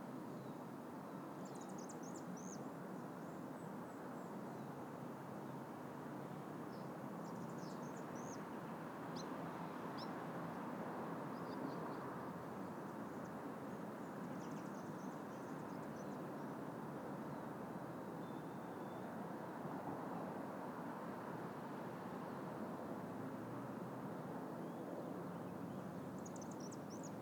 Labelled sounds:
Vaux's Swift (Chaetura vauxi)
- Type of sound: call